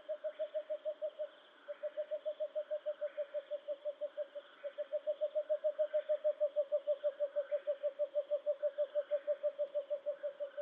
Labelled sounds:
Whiskered Screech Owl (Megascops trichopsis)
- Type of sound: song